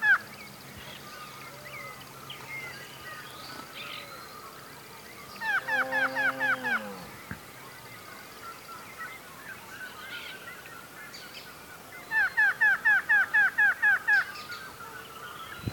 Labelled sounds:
Variable Antshrike (Thamnophilus caerulescens)
- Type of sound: song